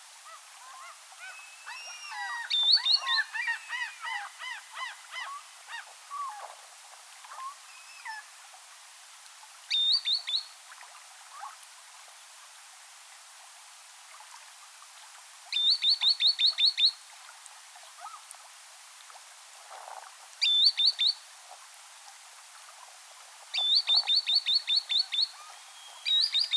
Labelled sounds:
Green Sandpiper (Tringa ochropus)
- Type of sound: call